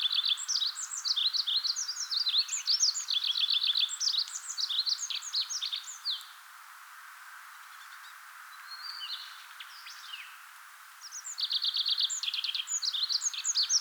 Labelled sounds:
Olive-backed Pipit (Anthus hodgsoni)
- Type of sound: song